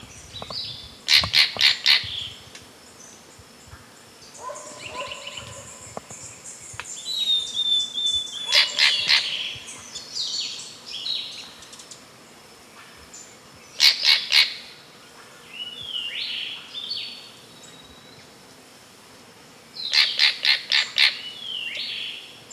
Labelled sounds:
Inca Jay (Cyanocorax yncas)
- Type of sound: call
- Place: Sabana de Piedra - Santa Maria road, Monagas, Venezuela
- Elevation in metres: 800
- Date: 2003-08-01 09:30
- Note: ID certainty 100%. (Archiv. tape 174 side B track 37 seq. A)